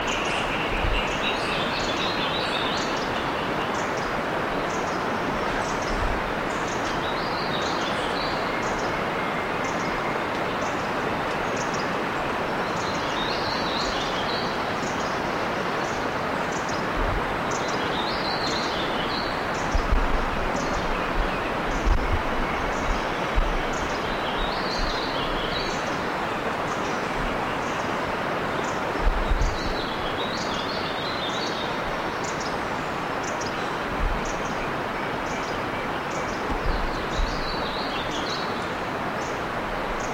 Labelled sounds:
Lesser Violetear (Colibri cyanotus)
- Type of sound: song
- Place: La Playa de Belen, ANUC Los Estoraques, Sector Piritama, Norte de Santander, Colombia
- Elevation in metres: 1650
- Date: 2005-06-26 7:17